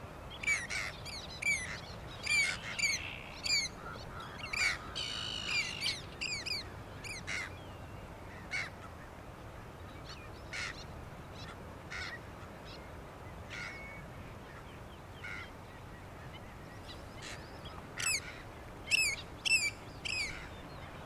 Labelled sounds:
Pied Avocet (Recurvirostra avosetta)
- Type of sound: alarm call
- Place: Montsià (near Els Muntells), Tarragona, Catalunya, Spain
- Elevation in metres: 0
- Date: 2022-05-21 07:00